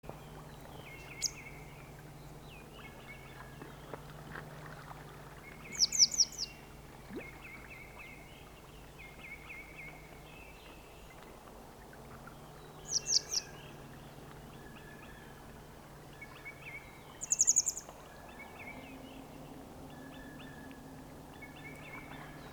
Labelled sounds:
Grey Wagtail (Motacilla cinerea)
- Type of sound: call, song
- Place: Surgutsky District, Khanty-Mansiyskiy avtonomnyy okrug, Russian Federation
- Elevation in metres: 40
- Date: 2018-05-28 17:00